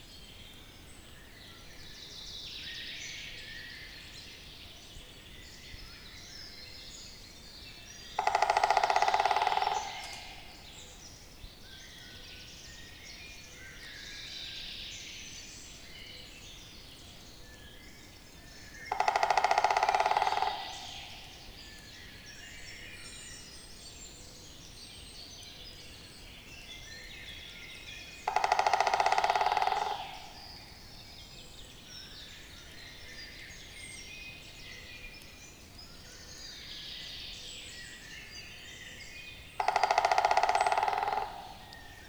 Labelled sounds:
White-backed Woodpecker (Dendrocopos leucotos)
- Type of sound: drumming